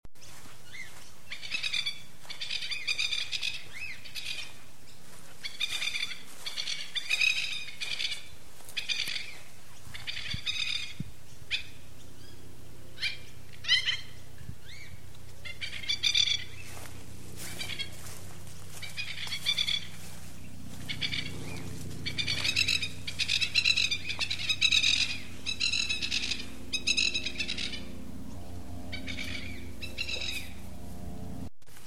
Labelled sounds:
Masked Lapwing (Vanellus miles)
- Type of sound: alarm call
- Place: Burpengary Qld, Australia
- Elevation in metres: 11
- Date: 2011-09-13 15:30
- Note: Parent Masked Lapwings warning week old chick to 'hide' for approaching danger